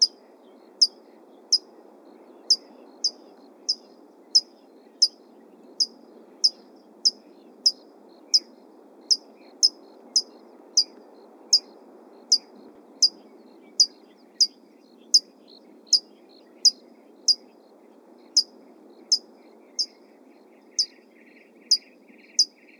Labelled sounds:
California Towhee (Melozone crissalis)